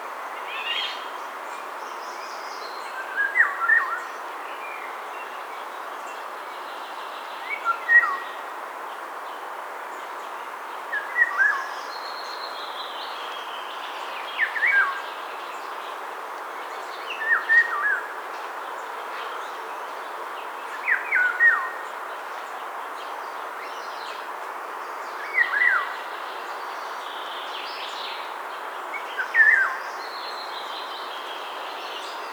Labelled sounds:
Eurasian Golden Oriole (Oriolus oriolus)